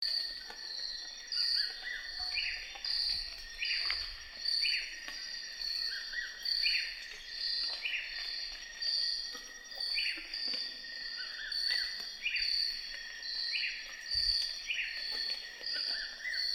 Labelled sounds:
Greyish Mourner (Rhytipterna simplex)
- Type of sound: song
- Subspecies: simplex
- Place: Sucupira - Santa Cruz Cabrália, Bahia, Brazil
- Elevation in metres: 80
- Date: 2013-10-17 04:00
- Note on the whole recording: FCF01082 - Fonoteca Casa da Floresta